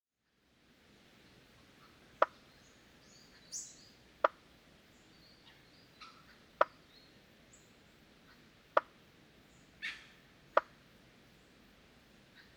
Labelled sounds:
Striped Marsh Frog (Limnodynastes peronii)
- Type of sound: advertisement call
- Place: Heathcote National Park (near Woronora Dam), Sutherland Shire Council, New South Wales, Australia
- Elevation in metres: 240
- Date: 2012-02-06 08:00